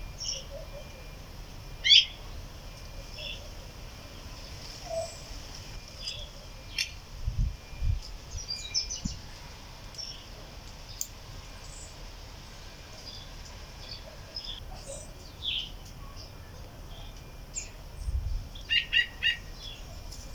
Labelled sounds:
Grey-backed Camaroptera (Camaroptera brevicaudata)
- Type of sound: call